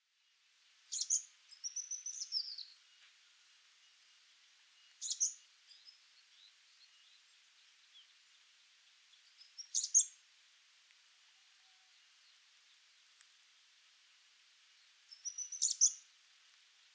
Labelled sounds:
Grey-breasted Prinia (Prinia hodgsonii)
- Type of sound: call, song
- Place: Nong Pen, Vientiane Prefecture, Laos
- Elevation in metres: 170
- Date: 2020-05-03 07:00